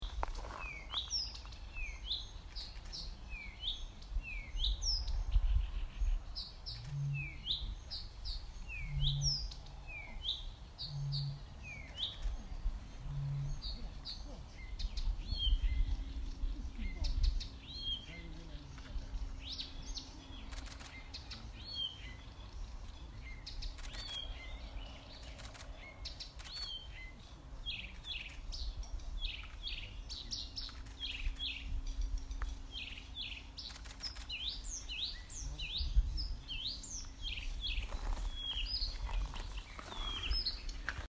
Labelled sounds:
Blyth's Reed Warbler (Acrocephalus dumetorum)
- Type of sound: song
- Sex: male
- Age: adult
- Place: Upplands Väsby, Upplands Väsby Municipality, Stockholms län, Sweden
- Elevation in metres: 10
- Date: 2020-05-31 08:45
- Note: Bird sat in a bush about ten metres away. Clearly visible